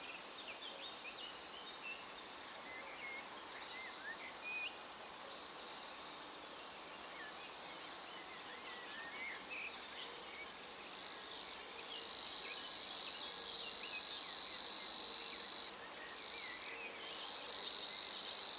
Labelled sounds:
Savi's Warbler (Locustella luscinioides)